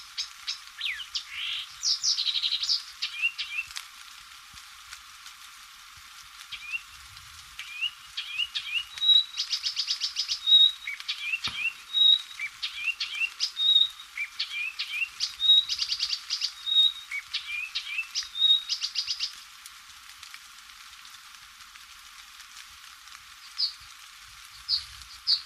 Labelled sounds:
Marsh Warbler (Acrocephalus palustris)
- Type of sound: song